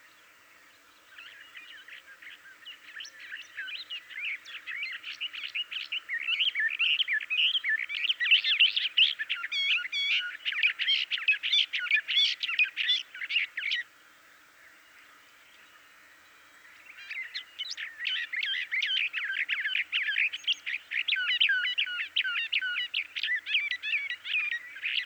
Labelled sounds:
Bendire's Thrasher (Toxostoma bendirei)
- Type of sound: song